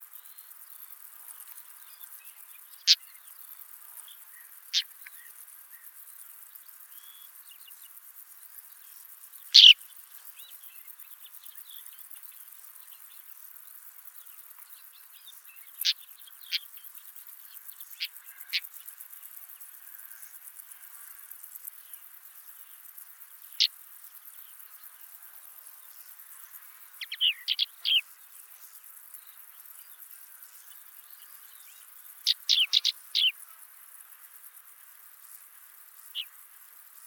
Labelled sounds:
Pied Wheatear (Oenanthe pleschanka)
- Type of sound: call, song
- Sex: male
- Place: Somova, Comuna Somova, Județul Tulcea, Romania
- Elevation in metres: 110
- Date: 2014-06-23 07:00